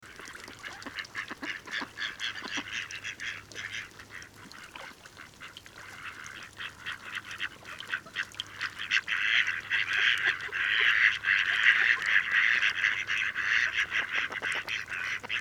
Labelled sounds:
Mallard (Anas platyrhynchos)
- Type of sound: call
- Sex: female, male
- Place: Ryholm, Västergötland, Sweden
- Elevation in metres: 90
- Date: 2014-02-08 08:17
- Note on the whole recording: Calls from a winter flock